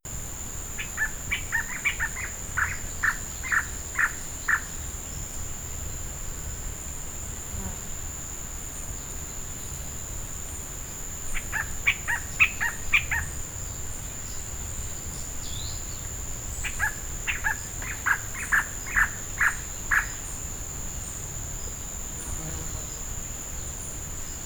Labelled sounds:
Jet Antbird (Cercomacra nigricans)
- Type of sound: song
- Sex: female, male
- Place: Rio Carti, Guna Yala, Panama
- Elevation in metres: 10
- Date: 2017-09-19 08:06
- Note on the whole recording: Pair of Jet Antbirds singing from brush. Same birds as in XC387093. Recording was normalized to -3 dB